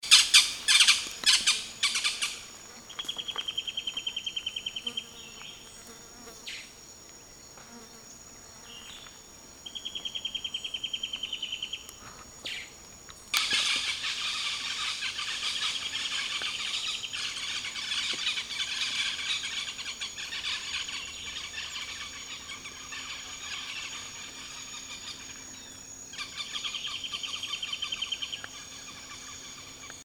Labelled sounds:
Ochre-marked Parakeet (Pyrrhura cruentata)
- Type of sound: canto
- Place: RPPN Estação Veracel, Porto Seguro-BA, Bahia, Brazil
- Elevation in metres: 80
- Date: 2016-01-04 06:20
- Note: remarks:Bando; habitat:Mata Atlântica; recorder:Sony PCM-M10; microphone:Não; volume setting:6.; weather:Nublado